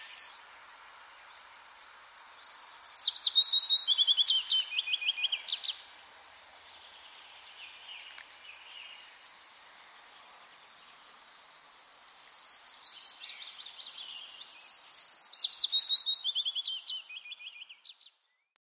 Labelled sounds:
Willow Warbler (Phylloscopus trochilus)
- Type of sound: song